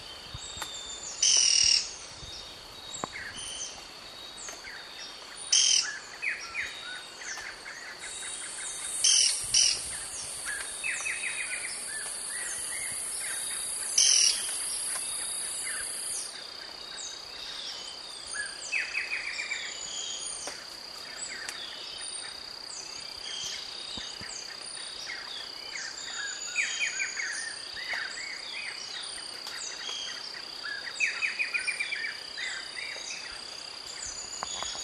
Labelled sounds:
Scale-crested Pygmy Tyrant (Lophotriccus pileatus)
- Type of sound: song